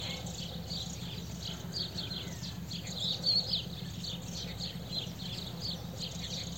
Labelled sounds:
Crested Lark (Galerida cristata)
- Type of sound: flight call
- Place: Cuenca Alta del Manzanares (near Colmenar Viejo), Madrid, Comunidad de Madrid, Spain
- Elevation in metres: 1000
- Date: 2020-05-03 10:23
- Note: Grabado en amplias praderas de pasto. Grabación amplificada